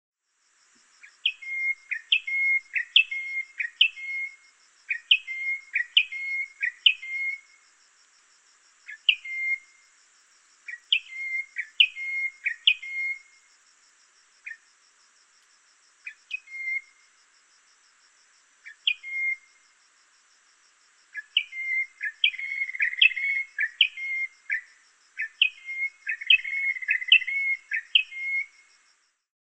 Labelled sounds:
Rufous-tailed Tailorbird (Orthotomus sericeus)
- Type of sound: song
- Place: Deremakot forest reserve, Sabah, Borneo, Malaysia
- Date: 2017-02-07 08:00